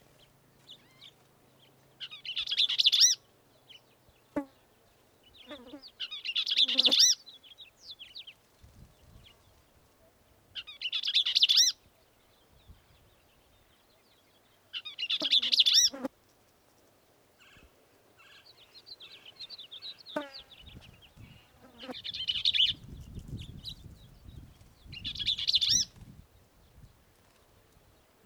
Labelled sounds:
Bell's Vireo (Vireo bellii)
- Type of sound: song